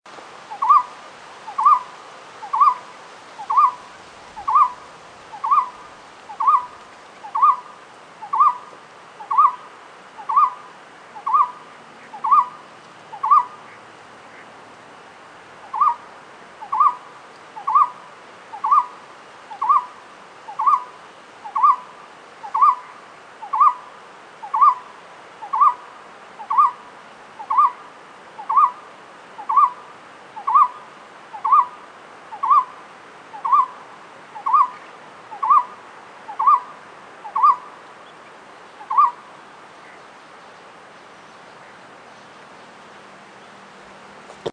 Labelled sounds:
Golden-throated Barbet (Psilopogon franklinii)
- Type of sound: song
- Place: Mindat, Chin State, Myanmar
- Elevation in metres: 2135
- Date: 2018-04-03 16:00